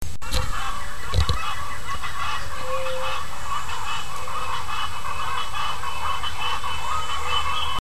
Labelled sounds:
Chestnut-winged Chachalaca (Ortalis garrula)
- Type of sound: dawn song
- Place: La Tapia, San Bernado, Pelaya, Cesar, 08°42’N 73°47’W, Colombia
- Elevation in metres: 80